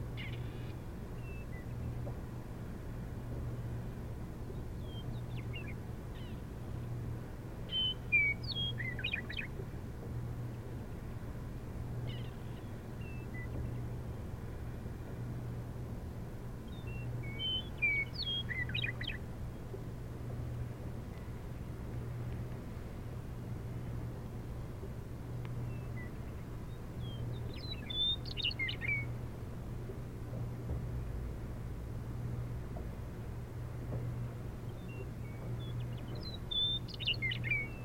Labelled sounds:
Western Meadowlark (Sturnella neglecta)